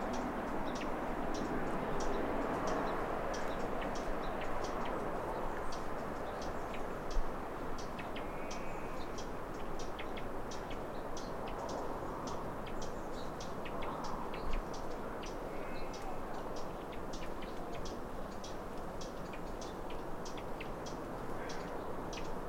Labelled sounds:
Hermit Thrush (Catharus guttatus)
- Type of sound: call